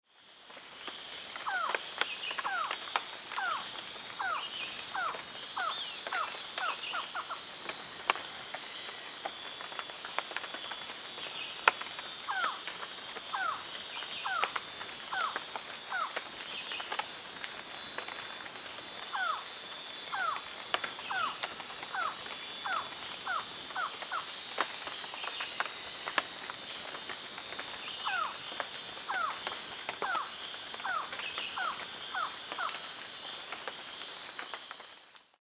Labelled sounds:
Band-tailed Antshrike (Thamnophilus melanothorax)
- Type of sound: song
- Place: Régina, grande Montagne tortue Bélizon, French Guiana
- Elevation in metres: 200
- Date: 2010-09-21